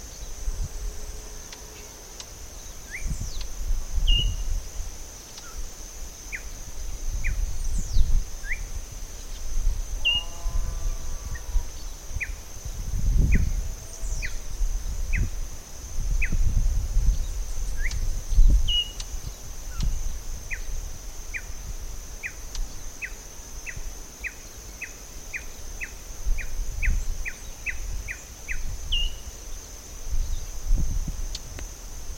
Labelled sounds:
Black-striped Sparrow (Arremonops conirostris)
- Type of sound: song